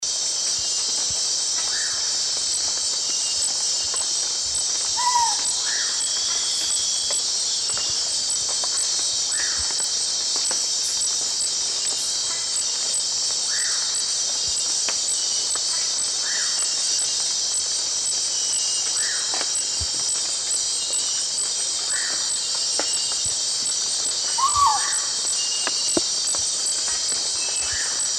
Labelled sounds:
Spectacled Owl (Pulsatrix perspicillata)
- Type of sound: call
- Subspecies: perspicillata
- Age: juvenile
- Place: Pastaza: Kapawi area, left bank Río Pastaza, Ecuador
- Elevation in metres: 200
- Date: 1996-10-24 20:15